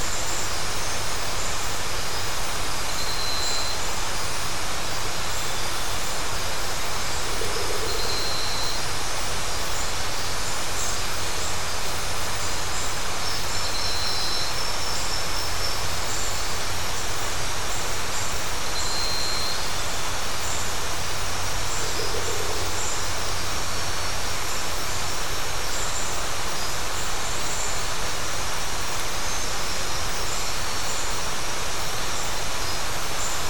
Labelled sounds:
Band-bellied Owl (Pulsatrix melanota)
- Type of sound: song